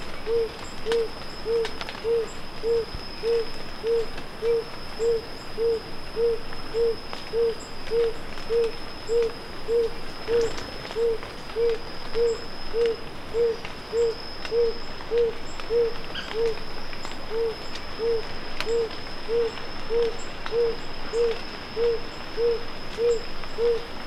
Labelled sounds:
Bronze Ground Dove (Pampusana beccarii)
- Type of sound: song